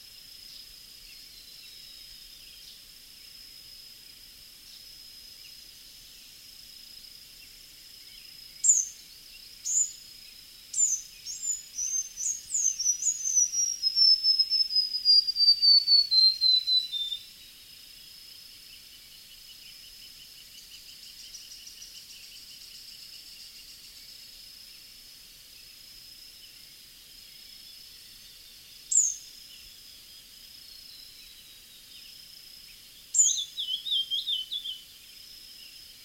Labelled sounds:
White-rimmed Warbler (Myiothlypis leucoblephara)
- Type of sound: song